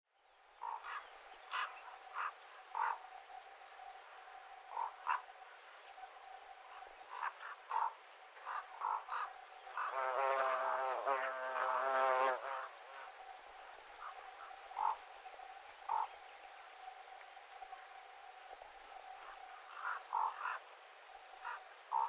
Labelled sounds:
Yellowhammer (Emberiza citrinella)
- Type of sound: song
- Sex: male
- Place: Gmina Radzanów (near Wróblewo), mławski, mazowieckie, Poland
- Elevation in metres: 110
- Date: 2016-07-16 11:00